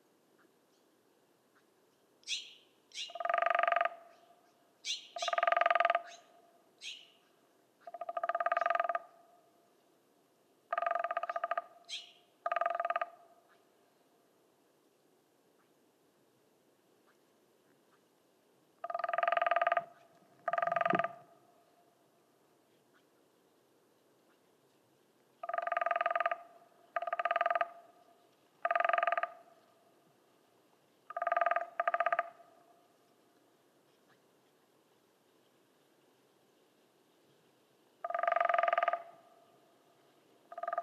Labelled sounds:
Arizona Woodpecker (Leuconotopicus arizonae)
- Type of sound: drumming